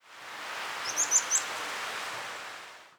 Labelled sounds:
Meadow Pipit (Anthus pratensis)
- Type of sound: call
- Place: Ksar Ghilane Oasis, Douz, Kébili, Tunisia
- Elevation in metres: 220
- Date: 2016-02-17 11:00